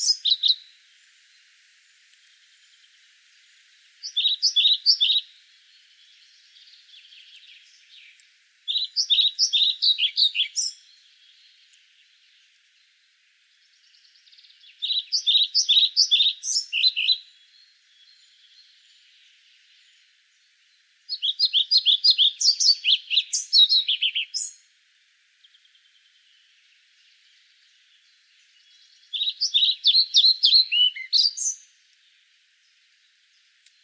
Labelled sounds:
European Pied Flycatcher (Ficedula hypoleuca)
- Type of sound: song